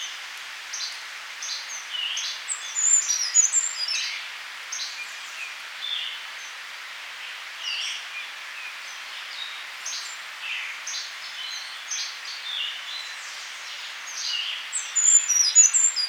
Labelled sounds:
Brown Creeper (Certhia americana)
- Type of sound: song